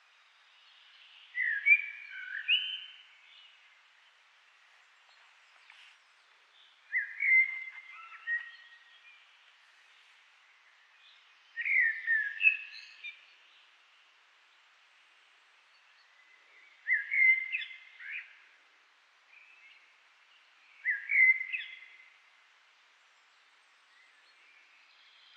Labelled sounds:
Common Blackbird (Turdus merula)
- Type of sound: song